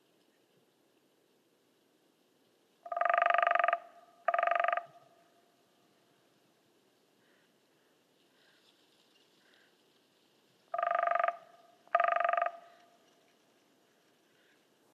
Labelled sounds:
Arizona Woodpecker (Leuconotopicus arizonae)
- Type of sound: drumming